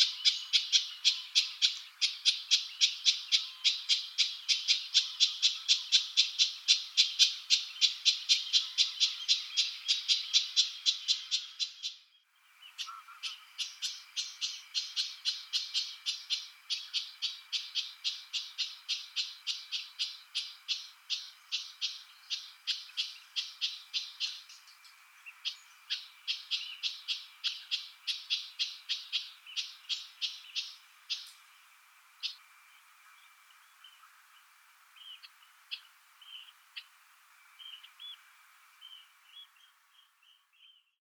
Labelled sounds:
Garden Warbler (Sylvia borin)
- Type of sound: alarm call